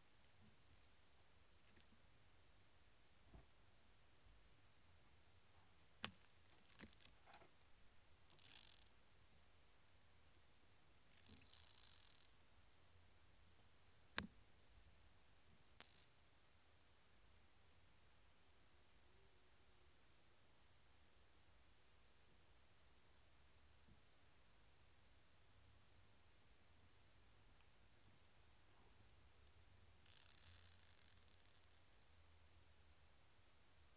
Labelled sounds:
Stripe-winged Grasshopper (Stenobothrus lineatus)